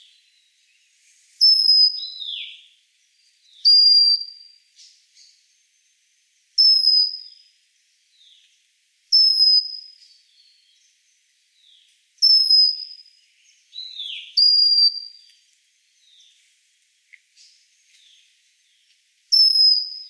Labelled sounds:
Pygmy Cupwing (Pnoepyga pusilla)
- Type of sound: call